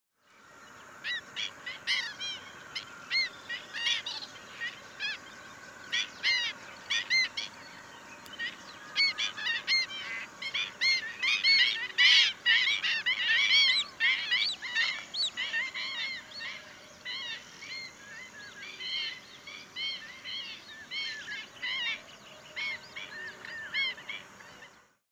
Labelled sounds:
Black-winged Stilt (Himantopus himantopus)